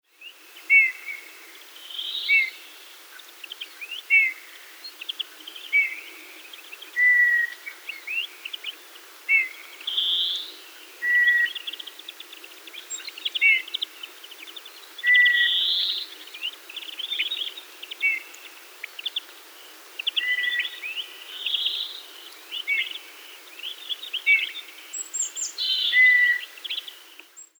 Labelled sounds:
Eurasian Bullfinch (Pyrrhula pyrrhula)
- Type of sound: Trumpet-call, call
- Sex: male
- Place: Skogfoss, Pasvik, Sør-Varanger, Finnmark, Norway
- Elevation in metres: 40
- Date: 2016-04-06 16:55
- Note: Very large like ssp Pyrrhula